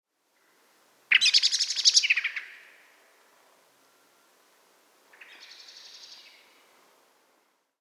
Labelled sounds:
Common Blackbird (Turdus merula)
- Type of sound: alarm call
- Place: Hornborgasjön, Västra Götaland, Sweden
- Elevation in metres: 120
- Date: 2017-03-18 18:13